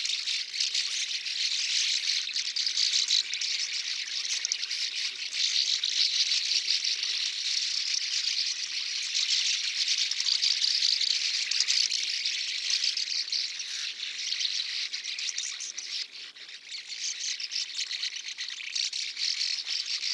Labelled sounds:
Pale Martin (Riparia diluta)